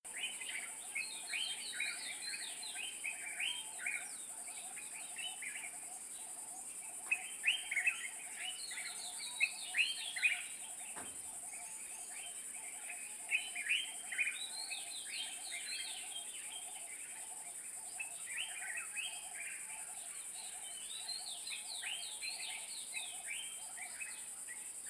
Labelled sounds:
Vinaceous Dove (Streptopelia vinacea)
- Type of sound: song
- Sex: male
- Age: adult
- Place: Mbam et Djerem National Park, WCS headquarters, Cameroon
- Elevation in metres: 850
- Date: 2019-03-13 06:00
- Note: Many males , I counted 8, heard on woodland savanna especially from the ground